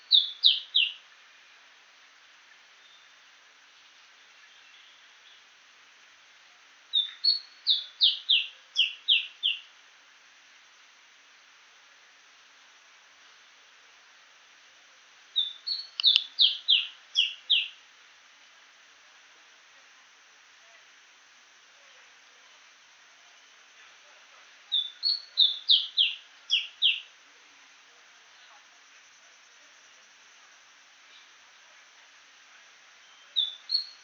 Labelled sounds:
Splendid Sunbird (Cinnyris coccinigastrus)
- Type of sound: song